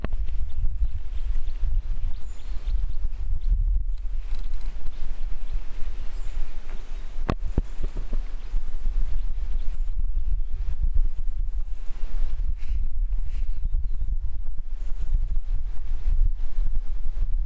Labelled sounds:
Red Crossbill (Loxia curvirostra)
- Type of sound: flight call
- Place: Sare, Pyrénées-Atlantiques, Nouvelle-Aquitaine, France
- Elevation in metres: 440
- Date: 2023-10-09 11:39